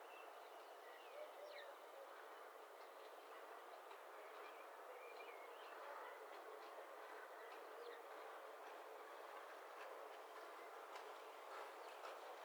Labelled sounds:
Common Blackbird (Turdus merula)
- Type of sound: song